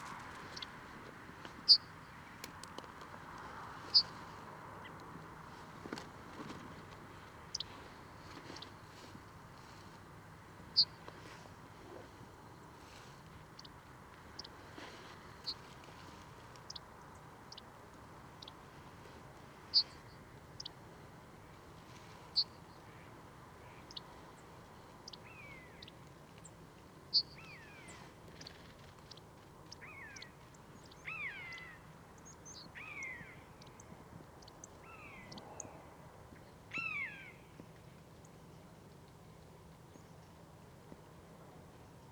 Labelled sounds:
Yellowhammer (Emberiza citrinella)